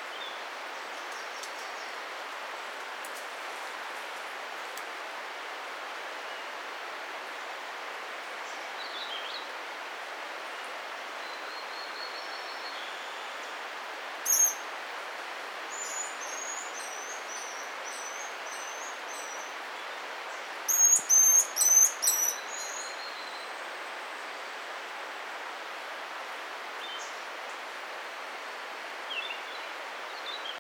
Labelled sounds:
White-tailed Tyrannulet (Mecocerculus poecilocercus)